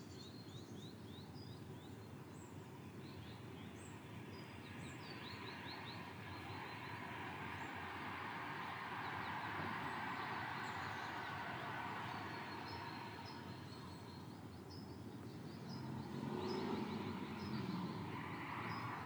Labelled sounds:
Eurasian Blue Tit (Cyanistes caeruleus)
- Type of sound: call